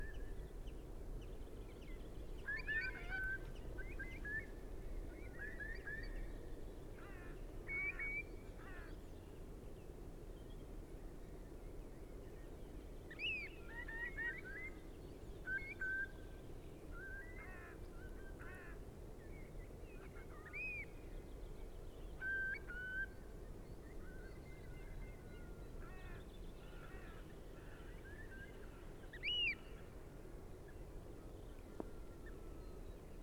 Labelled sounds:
Eurasian Curlew (Numenius arquata)
- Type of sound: call, flight call
- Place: Dervaig, Argyll and Bute, Scotland, United Kingdom
- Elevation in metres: 0
- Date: 2015-04-16 06:08
- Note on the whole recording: Curlew calls soundscape ... not filtered ... parabolic ... background noise